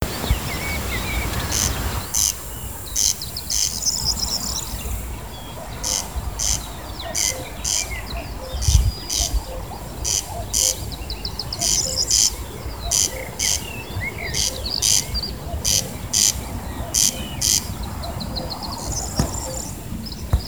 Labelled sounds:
Corn Crake (Crex crex)
- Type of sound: song
- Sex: male
- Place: Wrocław, średzki, Województwo dolnośląskie, Poland
- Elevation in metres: 110
- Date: 2017-05-29 20:30